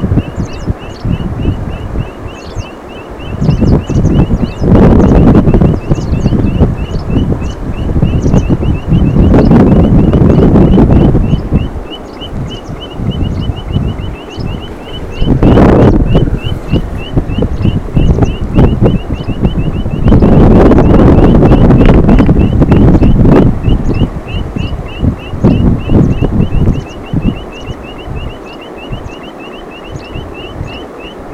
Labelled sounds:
Grey-tailed Tattler (Tringa brevipes)